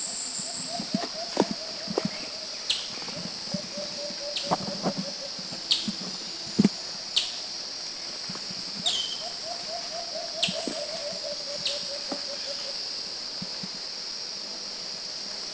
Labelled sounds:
Visayan Broadbill (Sarcophanops samarensis)
- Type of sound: call